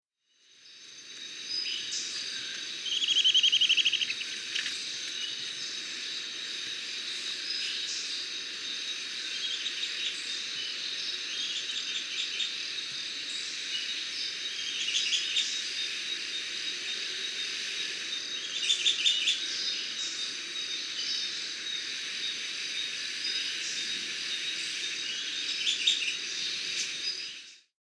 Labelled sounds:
Wedge-billed Woodcreeper (Glyphorynchus spirurus)
- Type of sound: call
- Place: Las Heliconias Lodge, Alajuela, Costa Rica
- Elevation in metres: 800
- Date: 2010-03-26 08:15
- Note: Two birds chasing one another